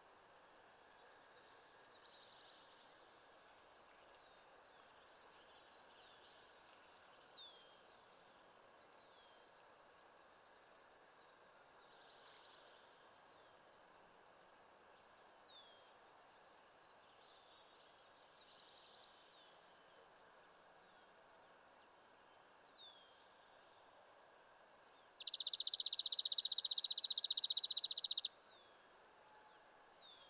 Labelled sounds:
Chipping Sparrow (Spizella passerina)
- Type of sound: song